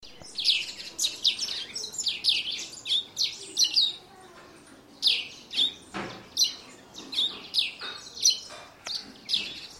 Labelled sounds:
Kenya Sparrow (Passer rufocinctus)
- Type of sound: call, song
- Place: Nyari, Nairobi, Kenya
- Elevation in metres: 1700
- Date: 2013-03-19 07:30